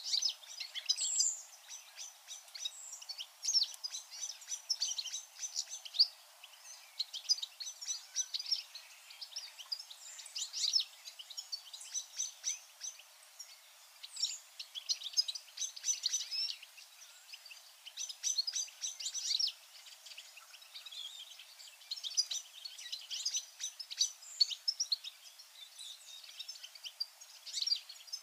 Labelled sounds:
Redwing (Turdus iliacus)